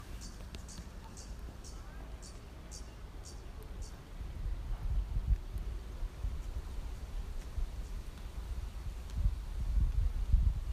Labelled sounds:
Lesser Violetear (Colibri cyanotus)
- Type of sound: song
- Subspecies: cyanotus
- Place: Bogotá, Bogotá, Colombia
- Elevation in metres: 2500
- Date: 2017-09-17 12:00